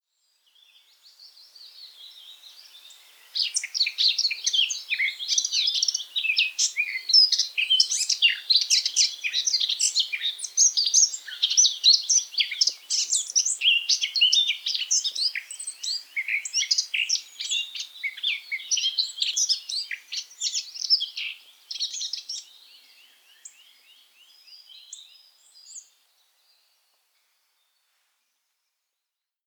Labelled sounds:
Eurasian Blackcap (Sylvia atricapilla)
- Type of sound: song, subsong
- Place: Hoenderloo, Apeldoorn, Gelderland, Netherlands
- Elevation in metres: 70
- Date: 2022-04-13 10:54